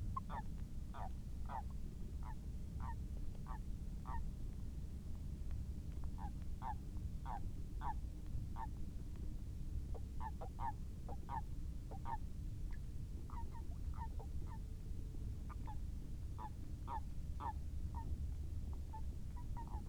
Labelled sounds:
Common Toad (Bufo bufo)
- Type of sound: advertisement call